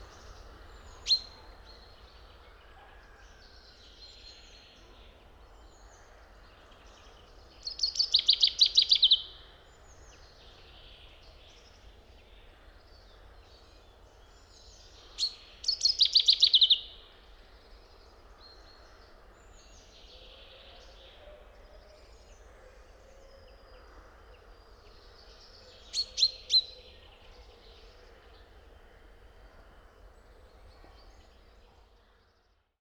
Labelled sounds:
Common Chaffinch (Fringilla coelebs)
- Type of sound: song